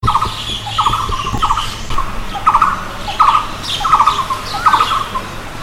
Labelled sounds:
Blue-throated Barbet (Psilopogon asiaticus)
- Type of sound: call
- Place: Kathmandu - Gokarna Forest Resort, Nepal
- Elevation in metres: 1400
- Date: 2018-04-07 09:00